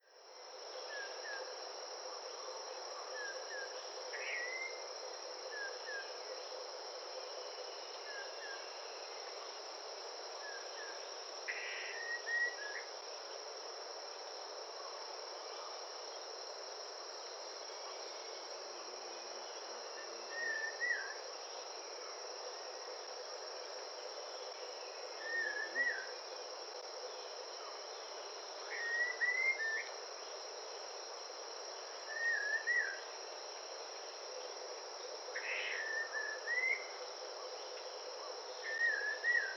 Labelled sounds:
Rufous-tailed Shama (Copsychus pyrropygus)
- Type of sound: song
- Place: Sarawak; Sri Aman Division, Batang Ai National Park, Lubang Baya field station, Malaysia
- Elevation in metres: 150
- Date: 2017-10-03 07:40
- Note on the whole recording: ridgeline in primary forest Field Number: SWK2017 JRS 98